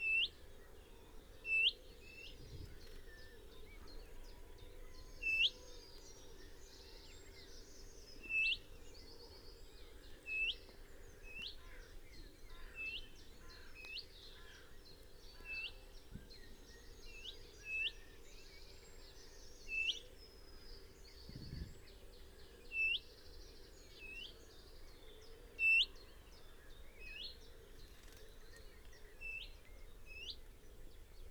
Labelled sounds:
Willow Warbler (Phylloscopus trochilus)
- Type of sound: call